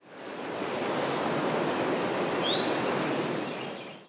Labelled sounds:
Blackpoll Warbler (Setophaga striata)
- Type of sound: song
- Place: EastPark Industrial Park, Greenup County, Kentucky, United States
- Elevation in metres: 260
- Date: 2018-05-04 16:35
- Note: Medium low winds, in knee high damp grass field next to riparian area